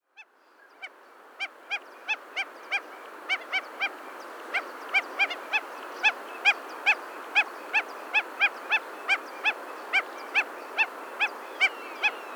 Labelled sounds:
Black-necked Stilt (Himantopus mexicanus)
- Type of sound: call, whisper call
- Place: Humedal de Mantagua, Valparaiso, Región de Valparaíso, Chile
- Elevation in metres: 10
- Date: 2022-04-09 17:30